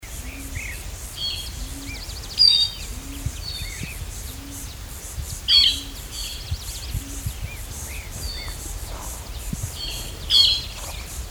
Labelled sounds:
Andean Slaty Thrush (Turdus nigriceps)
- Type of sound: call
- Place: Chuquisaca: Virquipampa Campamento, 14.2 km SE Padilla, 2770 m, Bolivia
- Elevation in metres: 2630
- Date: 2023-01-17 05:50
- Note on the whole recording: same individual as 778813